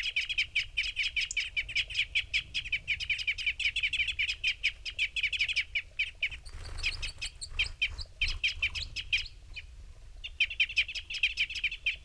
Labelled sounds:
Red Crossbill (Loxia curvirostra)
- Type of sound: call